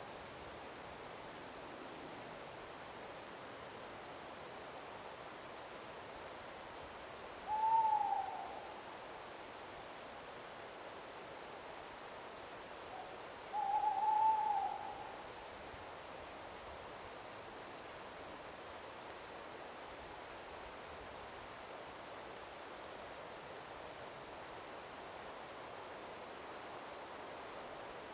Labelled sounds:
Tawny Owl (Strix aluco)
- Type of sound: song